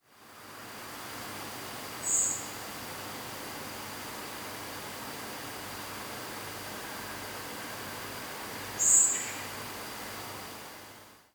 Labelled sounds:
Common Blackbird (Turdus merula)
- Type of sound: flight call
- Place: Urbanização Mato Santo Espírito, Tavira, Faro, Portugal
- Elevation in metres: 30
- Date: 2020-09-17 05:40